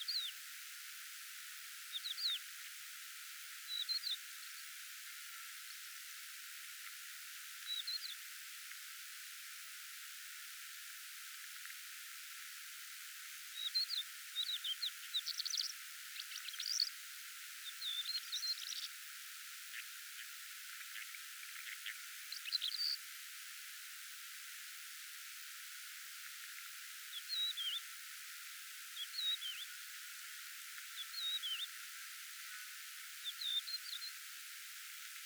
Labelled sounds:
Thekla's Lark (Galerida theklae)